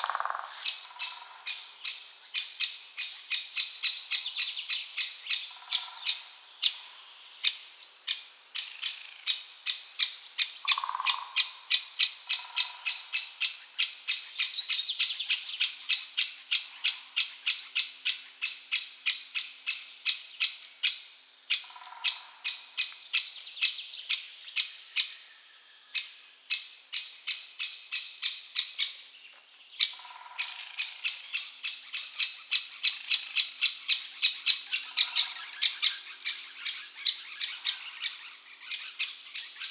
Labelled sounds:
Great Spotted Woodpecker (Dendrocopos major)